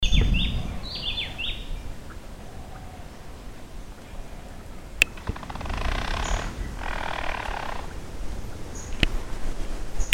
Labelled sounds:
Blue-throated Piping Guan (Pipile cumanensis)
- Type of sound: song
- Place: Puerto Ballivian, Trinidad, Bolivia
- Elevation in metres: 1000
- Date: 2017-12-01 00:00
- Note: The seemingly mechanical "motorbike" noise was made by a mid-sized, blackish bird, never seen clearly. It appeared to be making display flights from the mid-canopy of tall trees in gallery forest. Made repeatedly about a minute or so apart; far-carrying. Dense forest understorey below meant that when I finally glimpsed the bird, I had made so much noise I flushed it. Does anyone have any idea what species it might be, please?